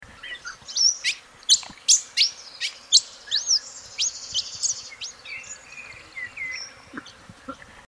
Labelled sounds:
Pin-tailed Whydah (Vidua macroura)
- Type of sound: song
- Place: Harenna Forest, Bale Mnts, Ethiopia
- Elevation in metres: 2400
- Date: 2015-12-17